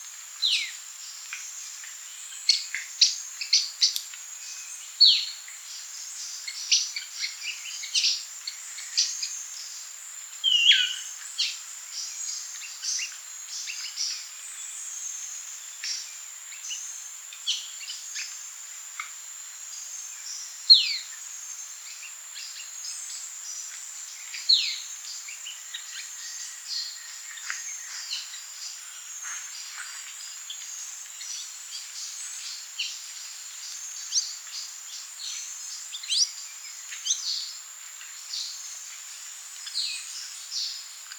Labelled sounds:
Dot-winged Antwren (Microrhopias quixensis)
- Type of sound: call
- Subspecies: consobrina
- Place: Rio Silanche Bird Sanctuary, Puerto Quito, Pichincha, Ecuador
- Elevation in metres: 400
- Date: 2023-10-11 09:00